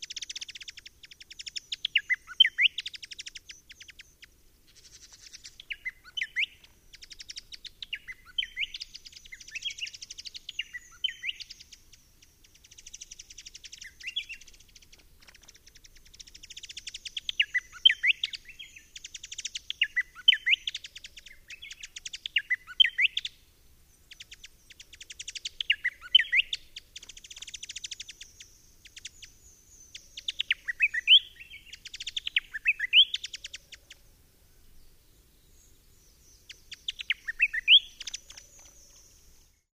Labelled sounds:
Archbold's Newtonia (Newtonia archboldi)
- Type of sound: song